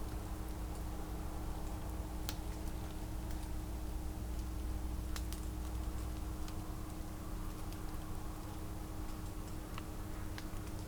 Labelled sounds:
Tawny Owl (Strix aluco)
- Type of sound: call